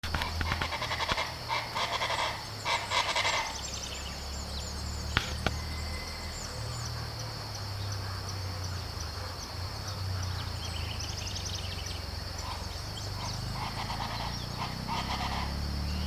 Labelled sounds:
Colombian Chachalaca (Ortalis columbiana)
- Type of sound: song
- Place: Jericó, Antioquia, Colombia
- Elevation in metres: 1500
- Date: 2012-01-14 06:05